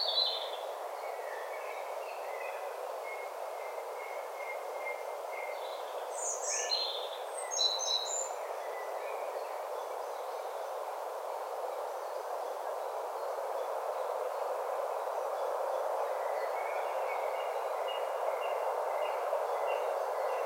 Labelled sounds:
European Robin (Erithacus rubecula)
- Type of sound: song